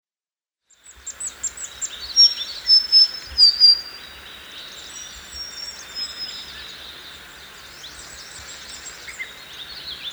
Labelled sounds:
Large-billed Leaf Warbler (Phylloscopus magnirostris)
- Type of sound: call, song
- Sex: male
- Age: adult
- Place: Pele La, Bhutan
- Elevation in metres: 2900
- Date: 1994-05-03 09:50